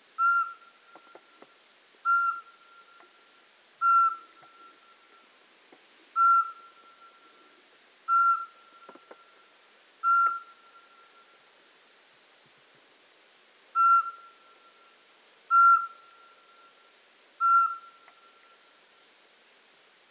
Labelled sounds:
Eurasian Pygmy Owl (Glaucidium passerinum)
- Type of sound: song